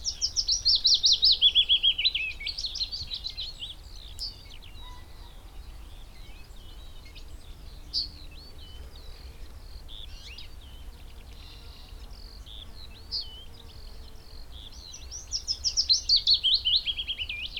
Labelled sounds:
Willow Warbler (Phylloscopus trochilus)
- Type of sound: song